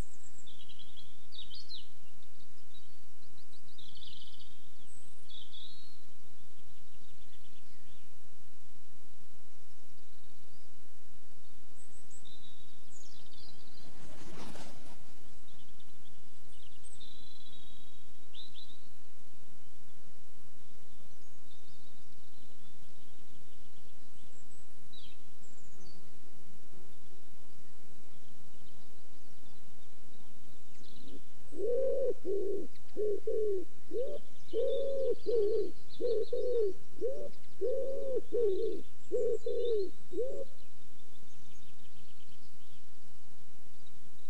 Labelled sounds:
Common Wood Pigeon (Columba palumbus)
- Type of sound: song